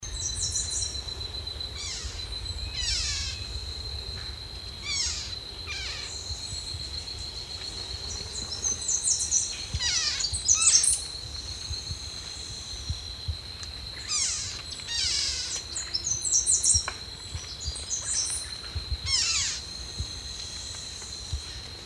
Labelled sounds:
Slaty Antwren (Myrmotherula schisticolor)
- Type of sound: call
- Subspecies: sanctaemartae
- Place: Magdalena: San Lorenzo ridge, Sierra Nevada de Santa Marta, Colombia
- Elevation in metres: 1800
- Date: 2007-02-08 06:25
- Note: Humid forest. Krabbe (2008) cut 1. Tape reference: A 168-171